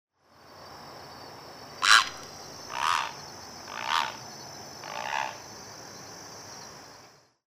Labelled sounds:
Great Blue Heron (Ardea herodias)
- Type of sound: flight call
- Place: South Padre Is, Birding and Nature Center, Cameron County, Texas, United States
- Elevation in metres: 0
- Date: 2017-12-13 14:25